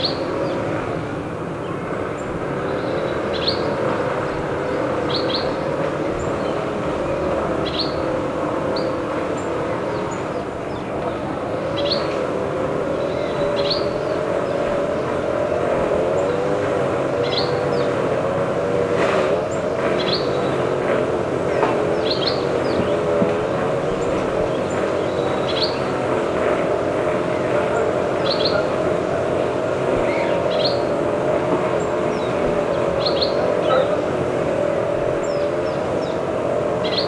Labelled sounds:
Yellow-throated Euphonia (Euphonia hirundinacea)
- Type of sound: call